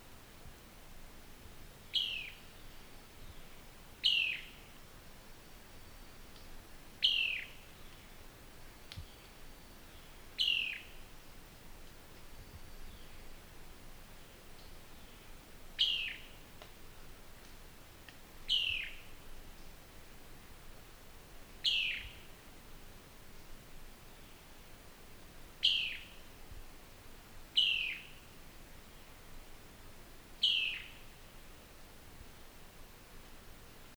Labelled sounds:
Spot-backed Antshrike (Hypoedaleus guttatus)
- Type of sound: call